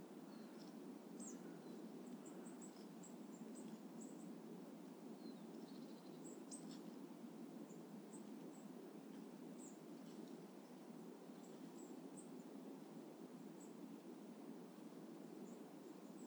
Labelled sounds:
Marsh Tit (Poecile palustris)
- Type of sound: call